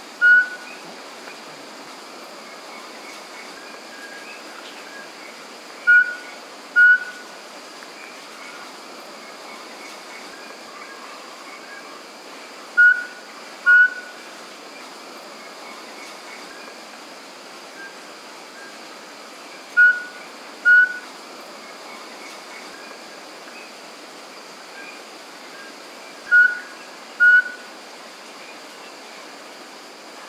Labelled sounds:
Mountain Scops Owl (Otus spilocephalus)
- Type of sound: song